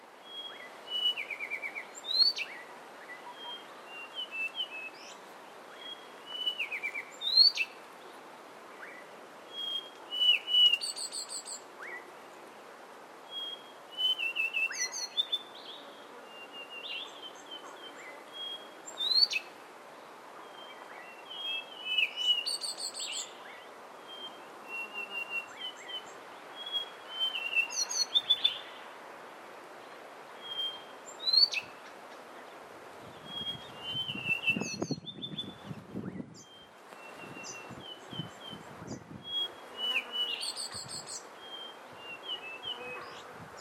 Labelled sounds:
Brown Scrub Robin (Cercotrichas signata)
- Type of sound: song
- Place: Port Alfred, Western District, Eastern Cape, South Africa
- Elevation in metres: 180
- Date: 2017-06-03 10:00
- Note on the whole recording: Two birds heard calling at the same time. One is responding to the other one's call. Recorded in a deep wooded valley in early winter